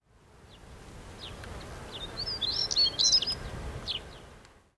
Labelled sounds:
European Stonechat (Saxicola rubicola)
- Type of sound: song
- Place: Hammam Bourguiba, Ain Draham, Jendouba, Tunisia
- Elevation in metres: 150
- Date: 2015-05-14 12:30